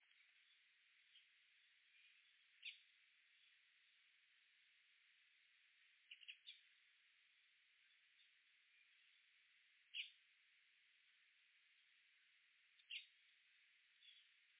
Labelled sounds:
Flame-rumped Tanager (Ramphocelus flammigerus)
- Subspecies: icteronotus
- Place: Mindo (near San Carlos), San Miguel de los Bancos, Pichincha, Ecuador
- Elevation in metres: 1400
- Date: 2021-09-16 06:30